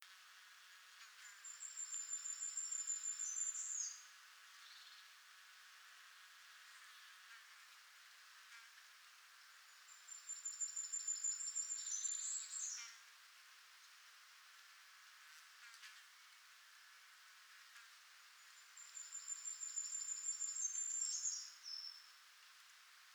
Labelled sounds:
Common Firecrest (Regulus ignicapilla)
- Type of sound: song
- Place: La Forest-Landerneau, Finistère, Bretagne, France
- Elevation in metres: 80
- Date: 2020-06-23 16:00